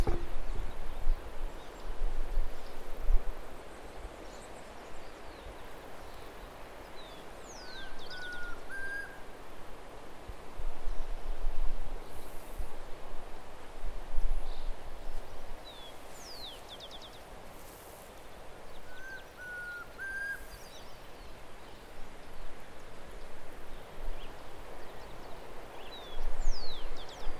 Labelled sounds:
Chestnut-crowned Antpitta (Grallaria ruficapilla)
- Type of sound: song
- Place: Angostura, Antioquia, Colombia
- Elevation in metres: 1900
- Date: 2016-04-08 08:00
- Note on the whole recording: Same individual than in recording XC331467